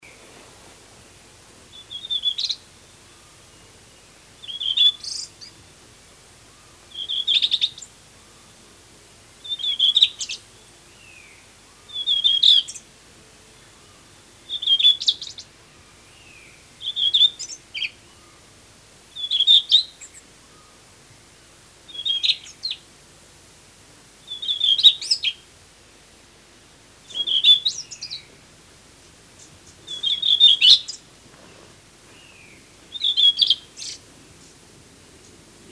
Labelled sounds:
Glossy-black Thrush (Turdus serranus)
- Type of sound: song
- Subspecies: fuscobrunneus
- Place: Pichincha: Tandayapa ridge 3 km SSW Tandayapa, Ecuador
- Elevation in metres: 2250
- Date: 2004-06-27 07:22